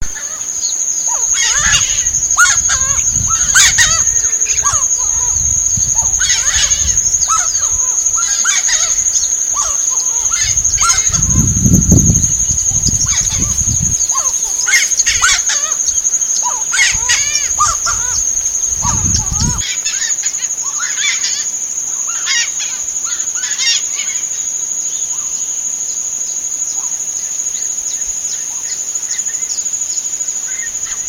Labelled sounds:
Giant Wood Rail (Aramides ypecaha)
- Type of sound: alarm call, call
- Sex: female, male
- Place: Laguna del Diario, Maldonado, Uruguay
- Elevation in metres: 5
- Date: 2013-12-22 08:00
- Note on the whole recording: A family with a couple and two immatures